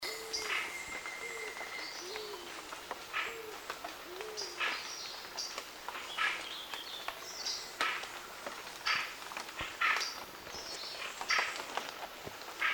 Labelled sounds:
Scaled Pigeon (Patagioenas speciosa)
- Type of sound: song
- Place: Rio Bravo Research Area, Orange Walk Dist., Belize
- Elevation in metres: 100
- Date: 1994-02-26
- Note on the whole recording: Natural song from countersinging individuals